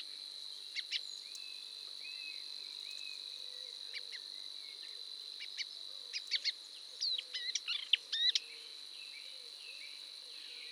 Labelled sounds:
Marsh Warbler (Acrocephalus palustris)
- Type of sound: song